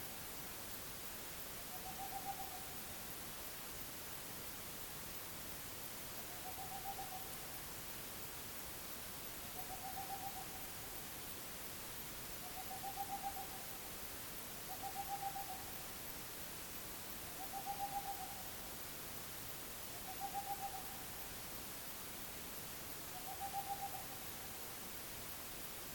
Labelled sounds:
Boreal Owl (Aegolius funereus)